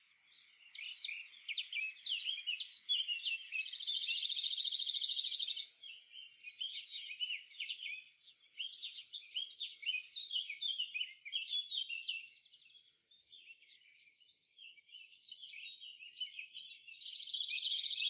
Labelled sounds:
Cirl Bunting (Emberiza cirlus)
- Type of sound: song
- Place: Avusy, Genève, Canton of Geneva, Switzerland
- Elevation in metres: 400
- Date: 2013-07-01 07:30